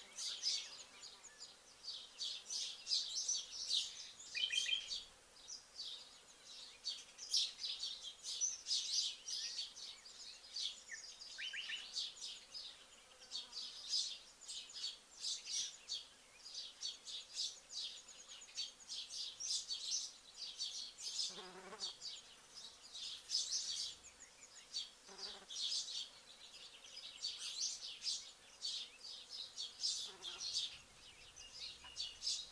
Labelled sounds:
House Sparrow (Passer domesticus)